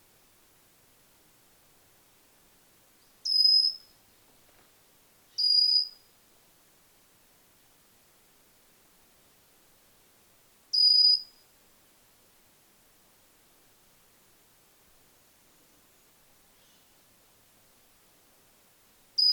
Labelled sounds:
Pygmy Cupwing (Pnoepyga pusilla)
- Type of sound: song